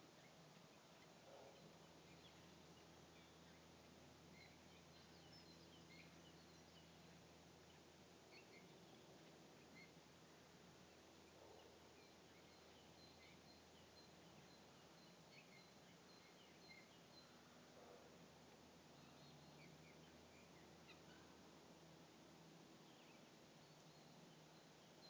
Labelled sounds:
Eurasian Bullfinch (Pyrrhula pyrrhula)
- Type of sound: song